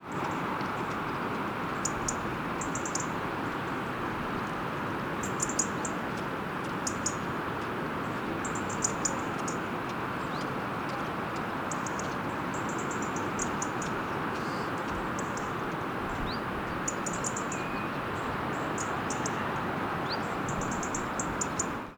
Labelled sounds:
European Robin (Erithacus rubecula)
- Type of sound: call
- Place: Vila Nova de Cacela (near Tavira), Vila Real de Santo António, Faro, Portugal
- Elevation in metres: 0
- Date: 2019-10-27 07:27